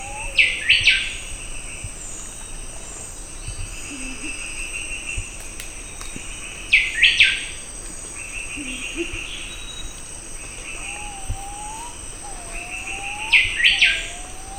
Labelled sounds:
Black-sided Robin (Poecilodryas hypoleuca)
- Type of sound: song
- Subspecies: steini
- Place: Nimbokrang, Papua, Indonesia
- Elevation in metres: 70
- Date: 2017-10-22